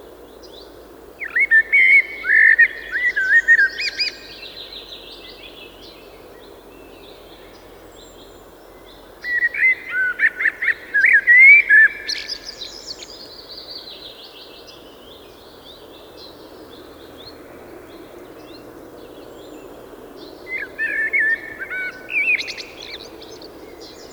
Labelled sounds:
Common Blackbird (Turdus merula)
- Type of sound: song